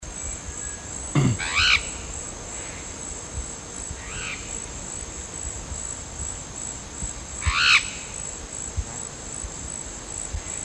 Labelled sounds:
Eclectus Parrot (Eclectus roratus)
- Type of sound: song
- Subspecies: solomonensis
- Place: Ranongga, Western Province, Solomon Islands
- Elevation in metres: 150
- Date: 2006-12-15 06:10
- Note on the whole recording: Not seen? Tape ref. B 326-343